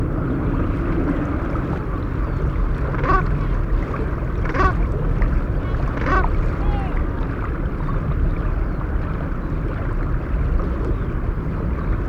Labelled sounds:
Brant Goose (Branta bernicla)
- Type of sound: call
- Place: Suffolk Coastal District, Suffolk, England, United Kingdom
- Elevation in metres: 0
- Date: 2000-04-22
- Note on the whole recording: Brent goose call ... RSPB Havergate Island ... not filtered ... parabolic ... downloaded in mono ... background noise ... recorded mid morning